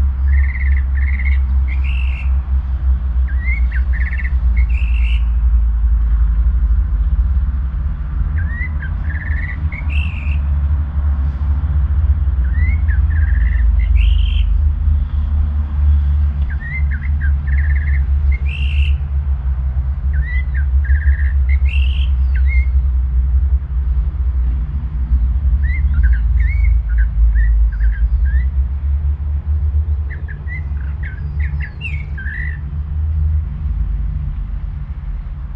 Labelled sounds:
Tropical Mockingbird (Mimus gilvus)
- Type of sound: song